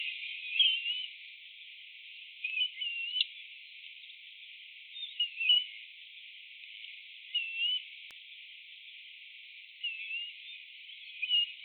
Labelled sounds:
Grey Plover (Pluvialis squatarola)
- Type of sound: flight call
- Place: Amsterdam, Amsterdam, Noord-Holland, Netherlands
- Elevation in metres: 0
- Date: 2020-09-10 14:00
- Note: Agricultural area (extensive), near waterfront. Post-processing by Guus van Duin, much obliged